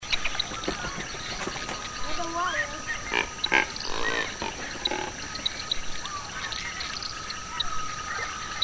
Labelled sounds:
Neotropic Cormorant (Nannopterum brasilianum)
- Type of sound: call
- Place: Estancia San Alonso (CLT), Ibera, Corrientes, Argentina
- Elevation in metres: 50
- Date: 2012-01-13